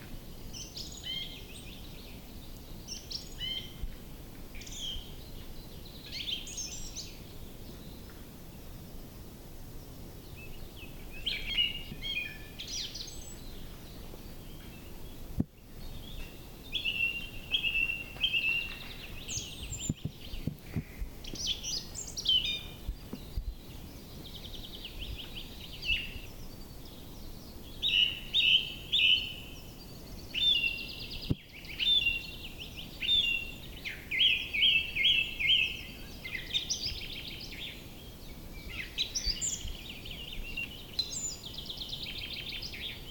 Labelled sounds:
Song Thrush (Turdus philomelos)
- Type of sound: song